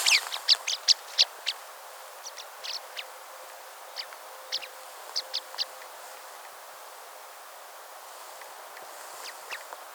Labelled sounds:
Blyth's Pipit (Anthus godlewskii)
- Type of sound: flight call
- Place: Baikal Ringing Station, Tankhoy, Irkutsk, Russian Federation
- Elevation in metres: 440
- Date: 2018-05-15 16:33
- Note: Volume increase and high pass filter used. Four birds resting in an open grass field- occasionally some of the 15 birds in total flew up (due to raptor, gull, raven or just rest less)